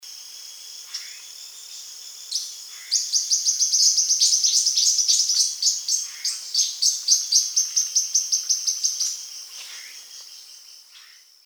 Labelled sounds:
Yellow-lored Tody-Flycatcher (Todirostrum poliocephalum)
- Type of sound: song
- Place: Ubatuba, SP. Folha Seca, Brazil
- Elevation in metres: 30
- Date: 2002-06-11 09:12